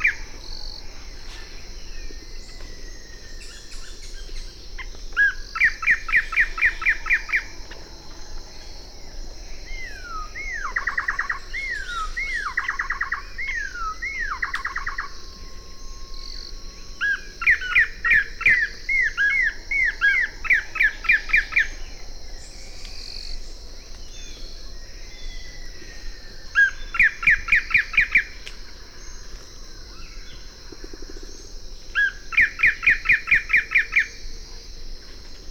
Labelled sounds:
Blackish Antbird (Cercomacroides nigrescens)
- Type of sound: song